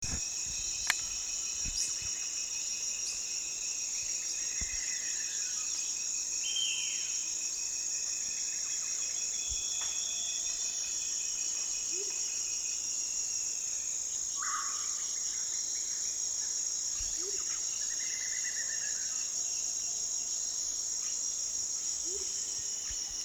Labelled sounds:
Black-capped Tinamou (Crypturellus atrocapillus)
- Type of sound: song
- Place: Manoel Urbano, Rio Purus, Seringal Oiapoque, Brazil
- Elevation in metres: 200
- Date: 2014-10-01 05:44